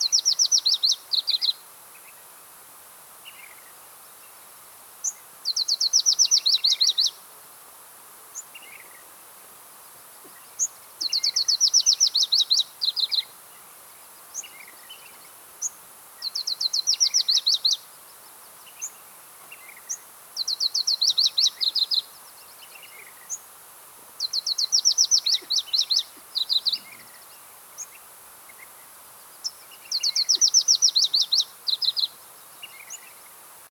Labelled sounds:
Lucy's Warbler (Leiothlypis luciae)